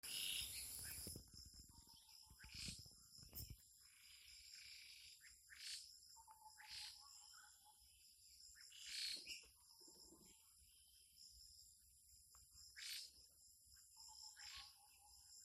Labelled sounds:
Wayanad Laughingthrush (Pterorhinus delesserti)
- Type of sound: call
- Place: Periyar, Idukki, Kerala, India
- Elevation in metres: 1000
- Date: 2018-04-19 07:30